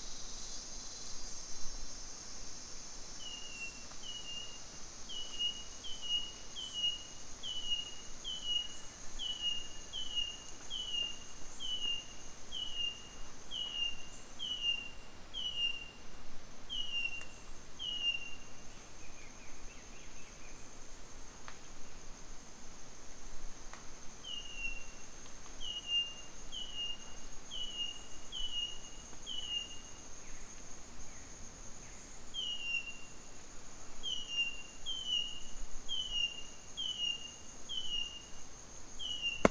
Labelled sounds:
Speckled Mourner (Laniocera rufescens)
- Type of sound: song